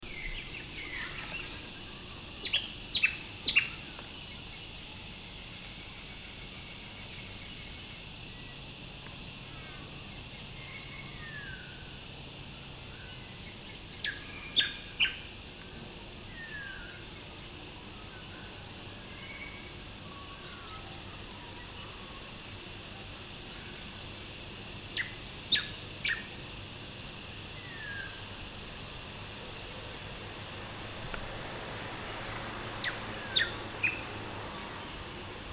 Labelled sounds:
Yellow-faced Honeyeater (Caligavis chrysops)
- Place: Murrays Beach, City of Lake Macquarie, New South Wales, Australia
- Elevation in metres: 70
- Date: 2021-01-21 07:30
- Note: A bird calling from trees on a ridge beside a road